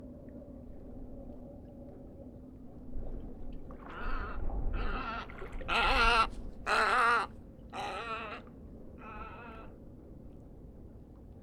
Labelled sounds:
Little Egret (Egretta garzetta)
- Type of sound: call
- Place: 碧海金沙, Fengxian, Shanghai, Shanghai, China
- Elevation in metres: 0
- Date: 2023-11-18 08:29